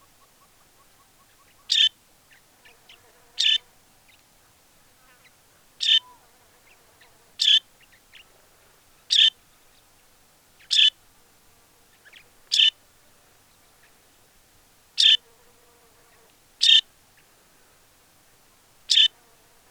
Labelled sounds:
Great Grey Shrike (Lanius excubitor)
- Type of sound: song